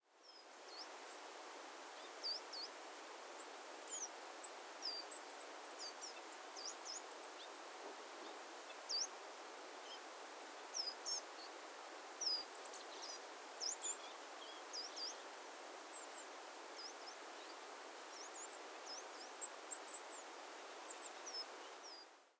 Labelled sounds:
Coal Tit (Periparus ater)
- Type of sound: call
- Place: Gäfner Höhe, Laterns, Vorarlberg, Austria
- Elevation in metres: 1800
- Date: 2021-10-20 11:35
- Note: mountain pass, 1790m asl, "DayMig", Teil 1